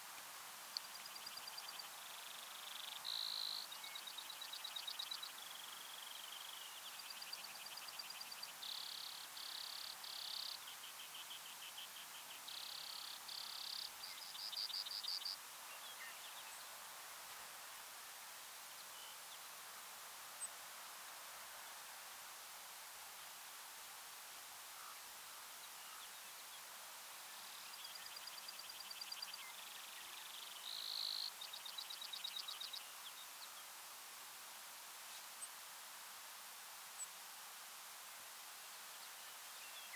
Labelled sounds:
Brewer's Sparrow (Spizella breweri)
- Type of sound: song
- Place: I-82, Exit 11, Kittitas County, Washington, United States
- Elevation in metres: 650
- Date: 2022-04-15 09:49